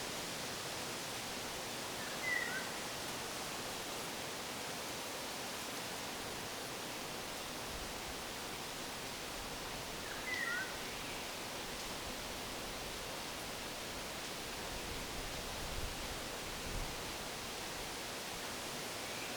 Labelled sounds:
Eurasian Golden Oriole (Oriolus oriolus)
- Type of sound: song